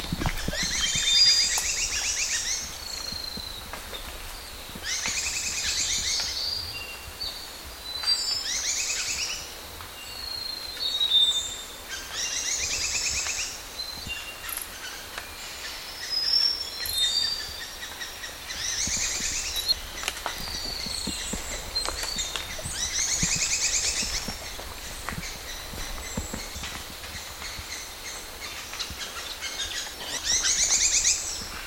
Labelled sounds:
Dark-eared Myza (Myza celebensis)
- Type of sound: call
- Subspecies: celebensis
- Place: Lore Lindu National Park, Sulawesi, Indonesia
- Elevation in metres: 1900
- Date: 2013-09-28 10:00